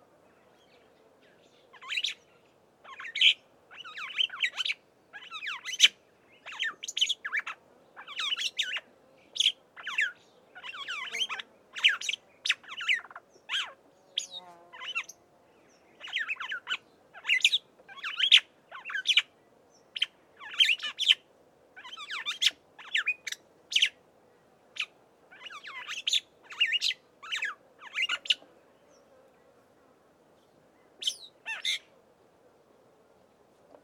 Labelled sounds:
Cape Starling (Lamprotornis nitens)
- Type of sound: song